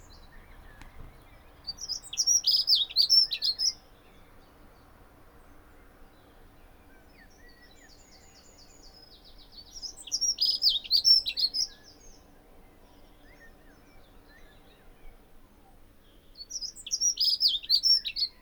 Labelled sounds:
Dunnock (Prunella modularis)
- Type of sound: song
- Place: Ryedale District (near Helperthorpe), North Yorkshire, England, United Kingdom
- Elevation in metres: 80
- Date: 2017-03-24 05:35
- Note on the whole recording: Dunnock song ... not filtered ... Olympus LS 14 integral mics ... background noise